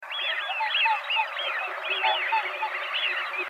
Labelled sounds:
Eurasian Wigeon (Mareca penelope)
- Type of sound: call, flight call
- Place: Noteć River Valley (near Nowy Dwór), Wielkopolskie Voivodeship, Poland
- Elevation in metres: 50
- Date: 2014-02-22 09:00
- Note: Birds in flight